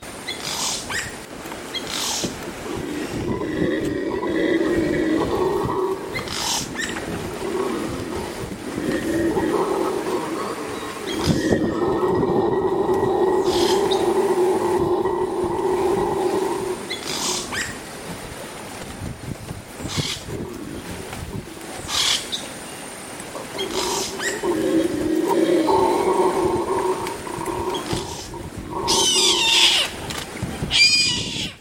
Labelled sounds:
Yellow-rumped Cacique (Cacicus cela)
- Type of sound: song
- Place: Altamira Edo Barinas, Venezuela
- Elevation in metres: 750
- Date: 2005-07-19 00:00